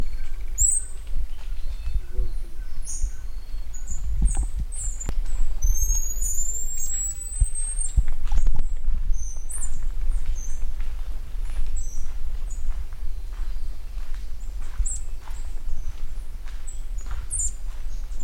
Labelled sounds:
Orange-breasted Fruiteater (Pipreola jucunda)
- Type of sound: call
- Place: Mashpi Road, Ecuador
- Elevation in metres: 1400
- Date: 2009-12-14